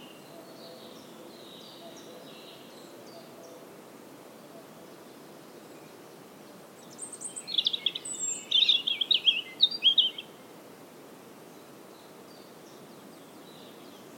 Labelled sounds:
European Robin (Erithacus rubecula)
- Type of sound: song